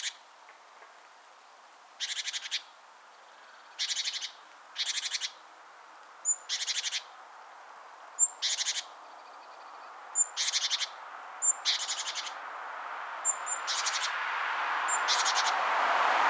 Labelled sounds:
Great Tit (Parus major)
- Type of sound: alarm call